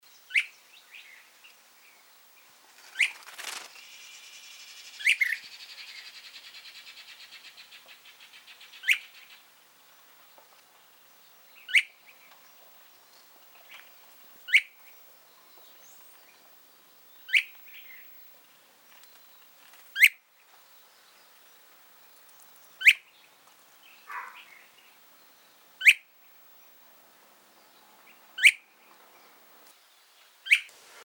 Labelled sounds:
Brown-crested Flycatcher (Myiarchus tyrannulus)
- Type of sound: call
- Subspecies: magister
- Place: Portal, Arizona, United States
- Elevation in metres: 1400
- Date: 2006-07-18 10:30
- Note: slow whip calls, one or two expanded into chortles